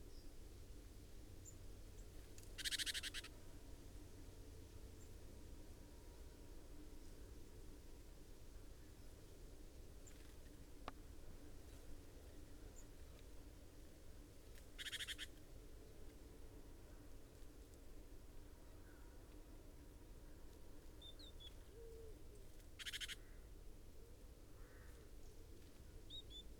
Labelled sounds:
Great Tit (Parus major)
- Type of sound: call
- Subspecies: newtoni
- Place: Ryedale District, (near Helperthorpe), North Yorkshire, England, United Kingdom
- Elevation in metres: 80
- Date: 2019-08-12 06:48